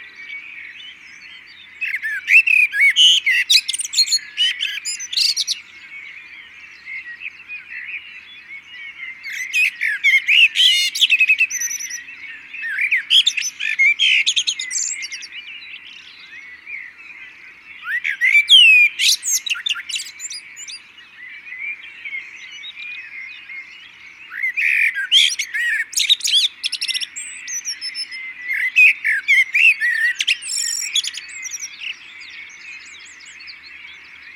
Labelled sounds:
Common Blackbird (Turdus merula)
- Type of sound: song